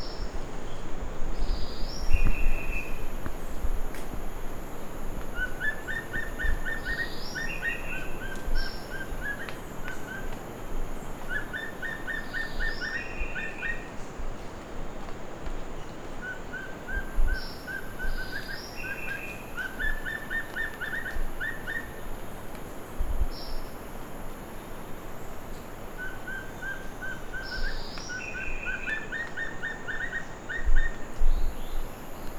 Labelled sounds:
Wing-barred Piprites (Piprites chloris)
- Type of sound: song